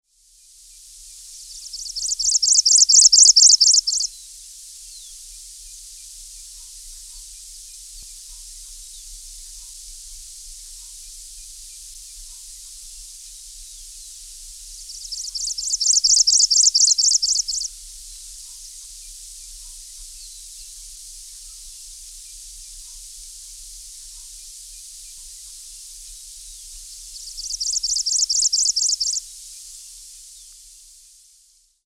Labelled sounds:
Carbonated Sierra Finch (Porphyrospiza carbonaria)
- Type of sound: song
- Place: Puerto Madryn, Chubut, Argentina
- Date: 2003-11-30